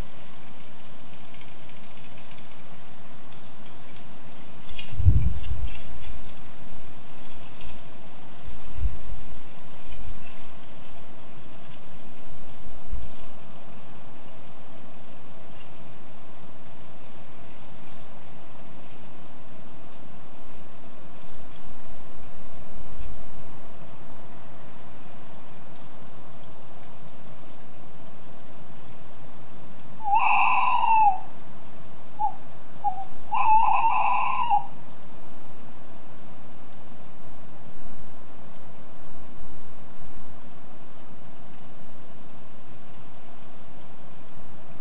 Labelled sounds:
Tawny Owl (Strix aluco)